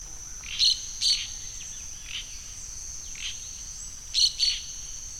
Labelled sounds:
Golden-winged Parakeet (Brotogeris chrysoptera)
- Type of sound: call
- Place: Carajás, Salobo area, Pará, Brazil
- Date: 2005-01-12 09:00
- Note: ID certainty 100%. (Archiv. tape 352 side B track 18 seq. A)